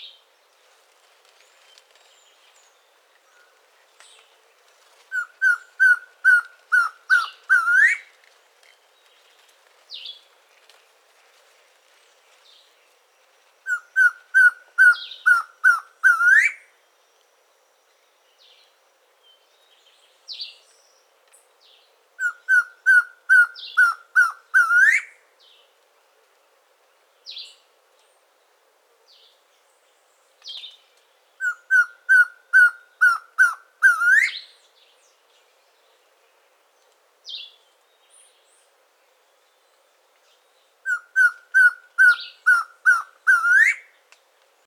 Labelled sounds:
Watkins's Antpitta (Grallaria watkinsi)
- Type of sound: song